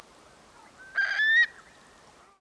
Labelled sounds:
Eurasian Curlew (Numenius arquata)
- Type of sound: call
- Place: Nordfriesland (near Tönning), Schleswig-Holstein, Germany
- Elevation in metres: 0
- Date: 2018-09-17 23:00